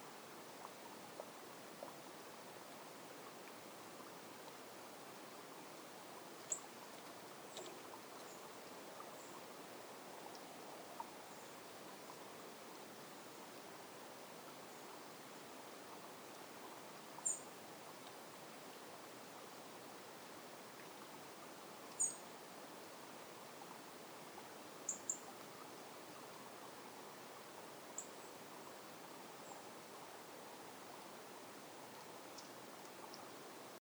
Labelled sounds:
European Robin (Erithacus rubecula)
- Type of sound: call